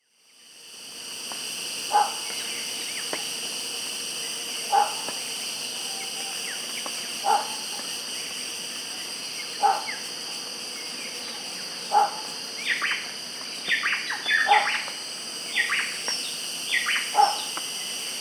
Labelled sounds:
Golden Fruit Dove (Ptilinopus luteovirens)
- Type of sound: song
- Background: Kikau (Foulehaio procerior)
- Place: Navosa, Nadroga-Navosa, Western Division, Fiji
- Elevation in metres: 120
- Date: 2017-04-28 07:00